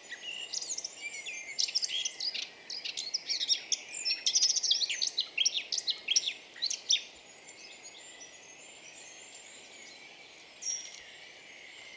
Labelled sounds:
Eurasian Blackcap (Sylvia atricapilla)